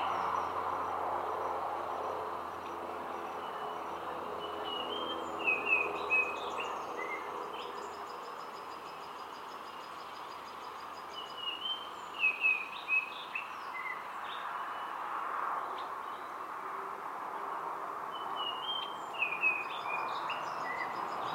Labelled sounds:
Brown Scrub Robin (Cercotrichas signata)
- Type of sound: song